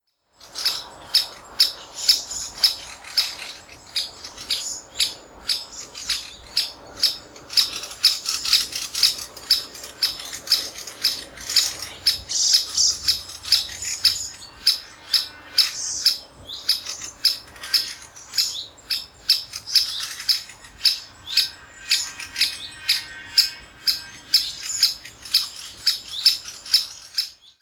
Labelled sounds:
Great Spotted Woodpecker (Dendrocopos major)
- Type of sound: call
- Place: Levanger, Nord-Trøndelag, Norway
- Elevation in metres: 60
- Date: 2014-06-04 19:00